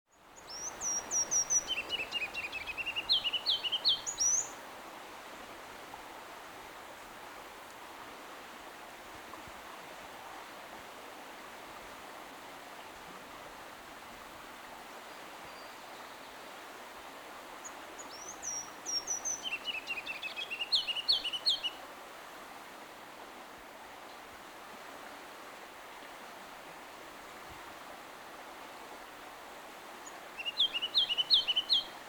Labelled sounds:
Ruby-crowned Kinglet (Corthylio calendula)
- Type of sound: song
- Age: adult
- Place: Lakelse Lake Park, British Columbia, Canada
- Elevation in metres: 100
- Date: 1990-04-04 09:30
- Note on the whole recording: Stereo using two Sennheiser mics. Analog cassette tape